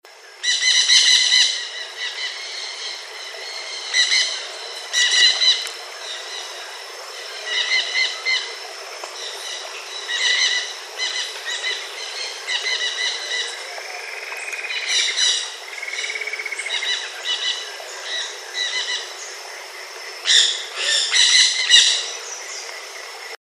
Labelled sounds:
Jandaya Parakeet (Aratinga jandaya)
- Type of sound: song
- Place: Fazenda Marruá, Barra do Ouro, Tocantins, Brazil
- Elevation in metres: 220
- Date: 2009-05-23 09:30